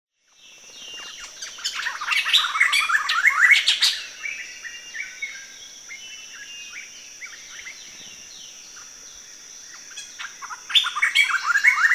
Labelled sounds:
Joyful Greenbul (Chlorocichla laetissima)
- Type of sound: song
- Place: KEEP Bandas, Kakamega Forest, Kenya
- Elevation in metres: 1625
- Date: 2012-02-28 6:45